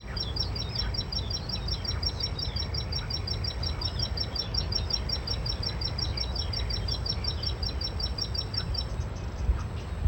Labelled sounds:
Plain Prinia (Prinia inornata)
- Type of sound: song
- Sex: male
- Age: adult
- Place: Banqiao District (near Taipei), New Taipei City, Taiwan
- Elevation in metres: 0
- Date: 2023-03-24 08:25